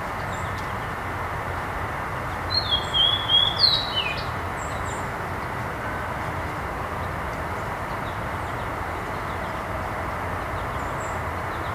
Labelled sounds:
Red Fox Sparrow (Passerella iliaca)
- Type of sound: subsong